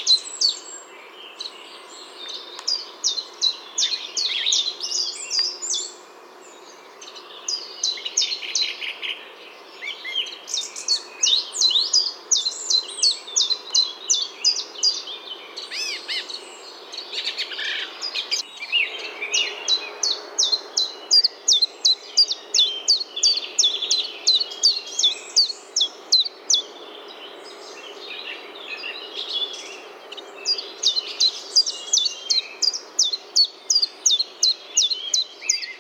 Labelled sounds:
Common Chiffchaff (Phylloscopus collybita)